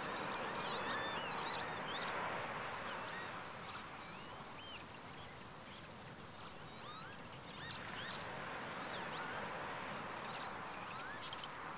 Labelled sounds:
Northern Lapwing (Vanellus vanellus)
- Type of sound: nocturnal flight call